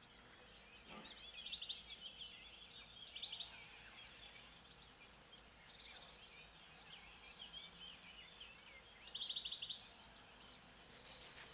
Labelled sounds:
Common Swift (Apus apus)
- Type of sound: flight call